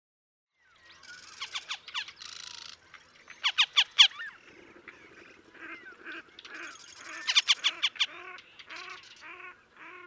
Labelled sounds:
Northern Harrier (Circus hudsonius)
- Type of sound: flight call
- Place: Benton Lake NWR, Great Falls, Montana, United States
- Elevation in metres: 1100
- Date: 2011-05-31 10:06
- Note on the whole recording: flying over marsh, recorded from marsh boardwalk